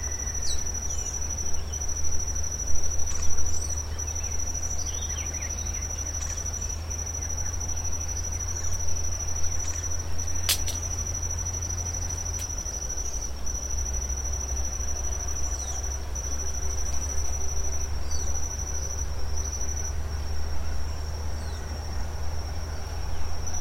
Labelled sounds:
Ruby-topaz Hummingbird (Chrysolampis mosquitus)
- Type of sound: song